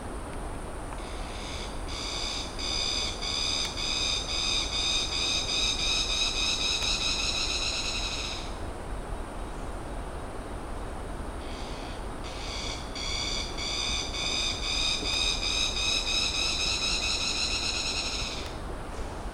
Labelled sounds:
Fire-tufted Barbet (Psilopogon pyrolophus)
- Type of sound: song
- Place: Gunung Gede National Park, Java, Indonesia
- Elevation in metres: 2000
- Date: 2017-08-22 12:45